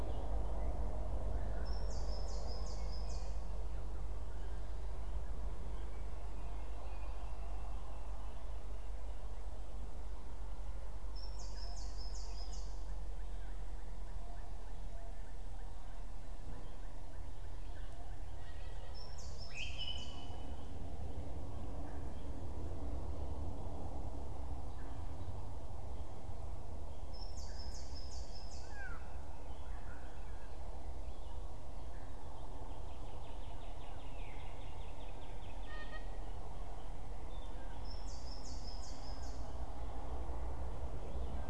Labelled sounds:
Mistletoebird (Dicaeum hirundinaceum)
- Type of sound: song
- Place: WA10, Kakadu, West Arnhem Shire, Northern Territory, Australia
- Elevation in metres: 30
- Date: 2018-04-24 6:50